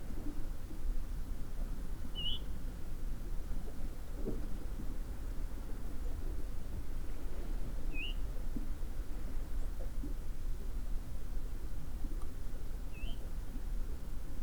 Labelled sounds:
Veery (Catharus fuscescens)
- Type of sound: nocturnal flight call
- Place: Municipality Of Leamington (near Wheatley), Essex County, Ontario, Canada
- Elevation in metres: 180
- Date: 2023-05-11 01:58